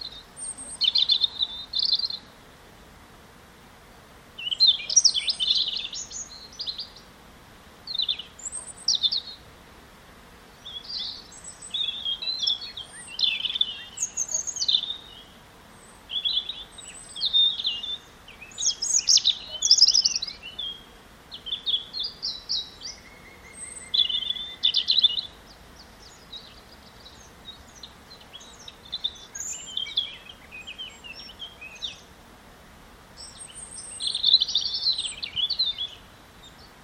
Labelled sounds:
European Robin (Erithacus rubecula)
- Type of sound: song